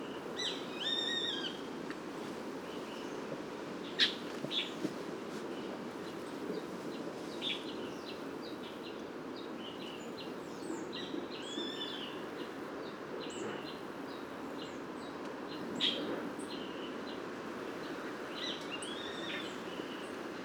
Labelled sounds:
Grey-faced Buzzard (Butastur indicus)
- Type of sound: song
- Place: Dongyin Jie-shou Memorial Hall, Taiwan
- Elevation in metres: 70
- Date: 2021-04-14 08:30
- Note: Melodious sound potentionally from a raptor